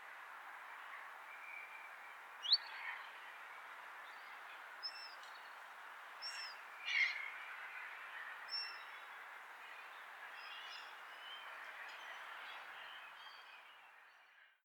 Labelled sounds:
Common Chiffchaff (Phylloscopus collybita)
- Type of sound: call